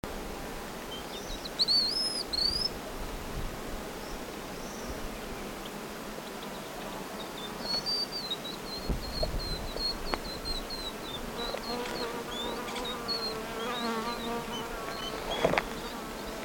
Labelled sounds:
White-naped Xenopsaris (Xenopsaris albinucha)
- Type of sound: song
- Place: Curaçá, Bahia, Brazil
- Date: 1997-01-25